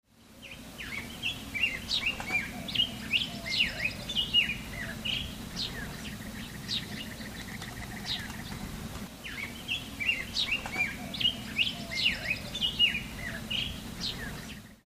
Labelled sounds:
Black-headed Grosbeak (Pheucticus melanocephalus)
- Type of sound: song
- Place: Davis Mountains SP, Jeff Davis Co., TX, United States
- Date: 2010-07-12